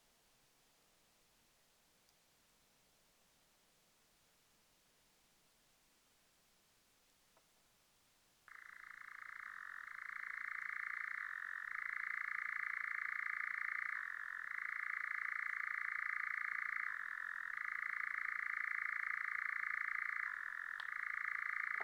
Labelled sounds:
European Nightjar (Caprimulgus europaeus)